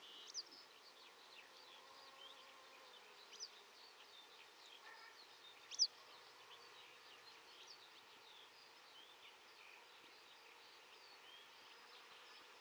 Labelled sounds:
Western Yellow Wagtail (Motacilla flava)
- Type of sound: flight call
- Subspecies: thunbergi
- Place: Matsalu National Park, Ridala Parish, Läänemaa, Estonia
- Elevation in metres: 0
- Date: 2020-07-09 08:30